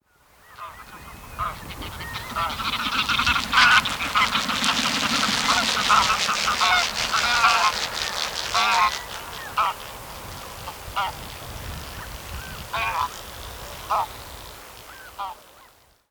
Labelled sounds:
Greylag Goose (Anser anser)
- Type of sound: flight call
- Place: Levanger, Levanger, Nord-Trøndelag, Norway
- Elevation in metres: 20
- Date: 2015-04-20 20:00